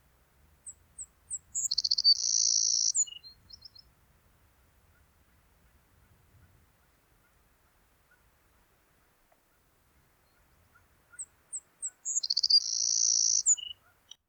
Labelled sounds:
Savannah Sparrow (Passerculus sandwichensis)
- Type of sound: song
- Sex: male
- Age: adult
- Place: Toolik Field Station, North Slope, Alaska, United States
- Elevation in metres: 750
- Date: 2020-05-24 08:00